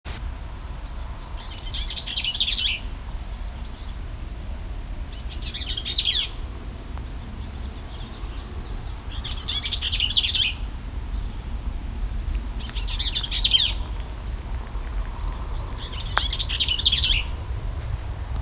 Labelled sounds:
Bell's Vireo (Vireo bellii)
- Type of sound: song
- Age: adult
- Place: Proctor parking and trailhead, Madera Canyon, Arizona, United States
- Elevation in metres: 1400
- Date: 2019-08-24 07:23
- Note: Recorded with Voice Record Pro on iPhone7, normalized to -3dB and converted to mp3. Beginning and end trimmed to remove noises by the recordist but otherwise no modifications. Bird was singing while moving about underneath the canopy of small deciduous trees, about 15 feet up. Close to a small stream